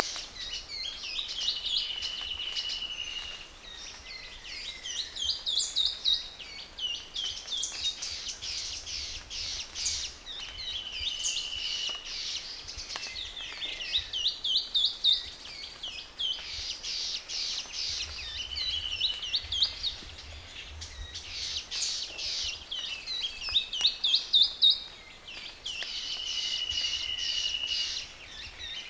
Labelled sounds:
Long-winged Antwren (Myrmotherula longipennis)
- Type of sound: song
- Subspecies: paraensis
- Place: Canaã dos Carajás, State of Pará, Brazil
- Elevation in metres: 600
- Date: 2022-03-25 07:00